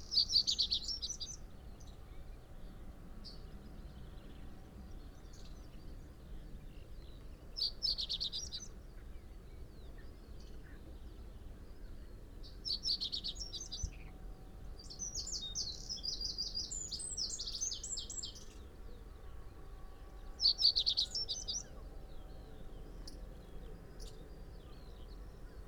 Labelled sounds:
Common Reed Bunting (Emberiza schoeniclus)
- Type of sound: song